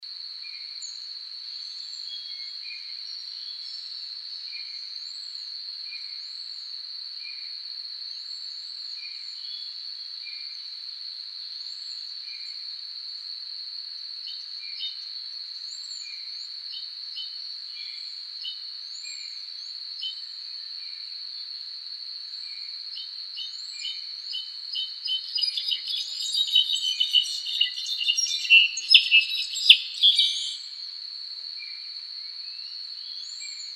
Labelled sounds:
Azure-rumped Tanager (Poecilostreptus cabanisi)
- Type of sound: call, song
- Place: Canada Honda, near El Triunfo, Chiapas, Mexico
- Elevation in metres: 1400
- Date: 2015-03-26 17:41
- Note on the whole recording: songs get louder into middle of recording, improving after 1:07 and best after 1:48 (the parts closest to warranting an "A") with a loud call series, then quieter songs from other birds barely audible; it is possible occasionally to dislike solitaires!